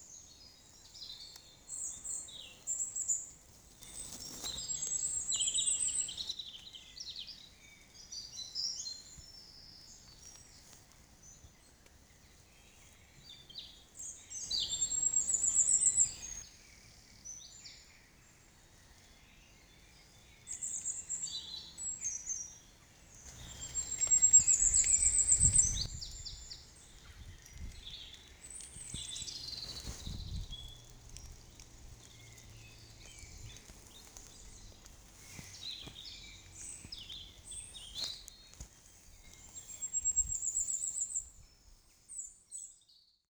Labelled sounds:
Common Firecrest (Regulus ignicapilla)
- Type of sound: song